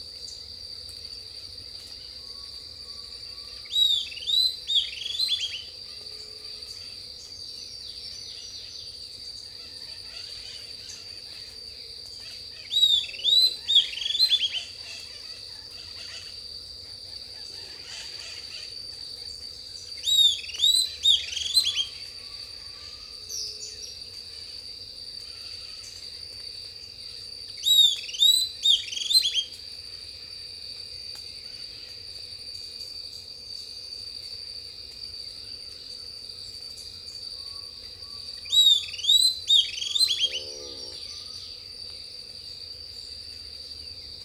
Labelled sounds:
Southern Antpipit (Corythopis delalandi)
- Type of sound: song